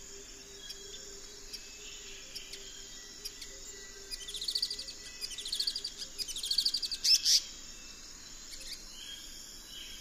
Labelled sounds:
Dusky Crested Flycatcher (Elminia nigromitrata)
- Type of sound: song